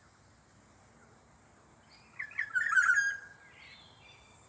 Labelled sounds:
Olive-backed Oriole (Oriolus sagittatus)
- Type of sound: song
- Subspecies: sagittatus
- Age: adult
- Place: Aspley, Brisbane City, Queensland, Australia
- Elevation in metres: 30
- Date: 2019-11-14 06:46
- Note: typical song phrase